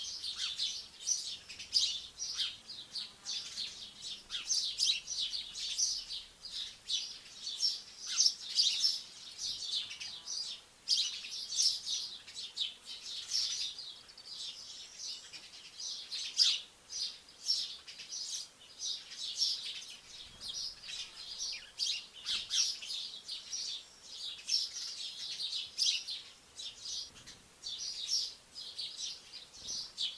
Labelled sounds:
House Sparrow (Passer domesticus)